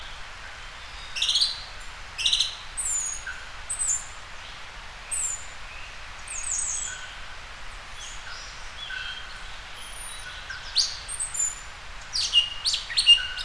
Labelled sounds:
Yellow-legged Thrush (Turdus flavipes)
- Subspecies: flavipes